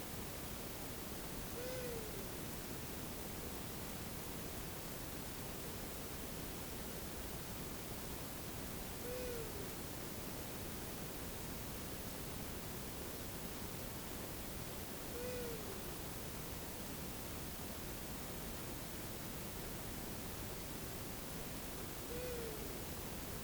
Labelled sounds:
Long-eared Owl (Asio otus)